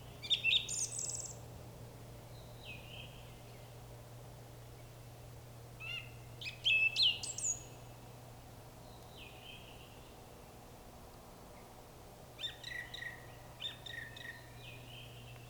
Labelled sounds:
Song Thrush (Turdus philomelos)
- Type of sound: song